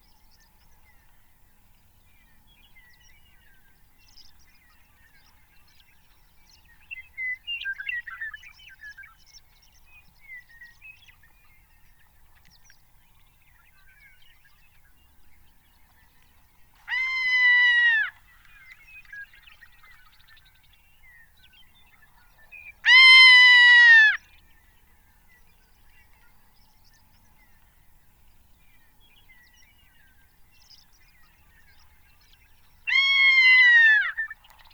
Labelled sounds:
Ferruginous Hawk (Buteo regalis)
- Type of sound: call